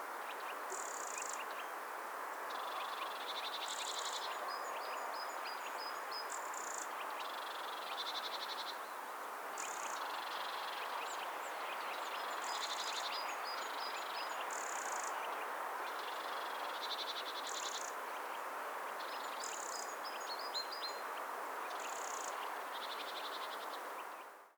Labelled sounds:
Great Tit (Parus major)
- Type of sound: call